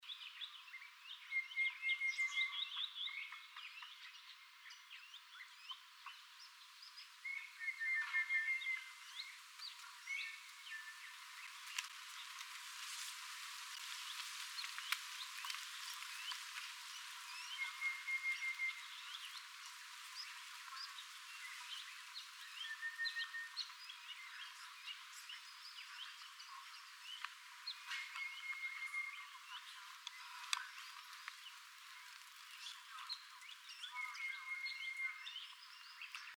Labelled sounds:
Rufous-capped Babbler (Cyanoderma ruficeps)
- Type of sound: song
- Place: Hainan, China
- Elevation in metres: 1100
- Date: 2019-02-17 07:30